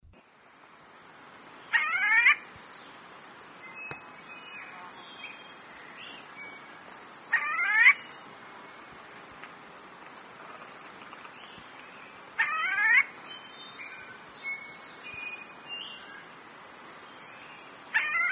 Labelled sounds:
Ruddy Foliage-gleaner (Clibanornis rubiginosus)
- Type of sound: song
- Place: Selva Negra, Nicaragua
- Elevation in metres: 1200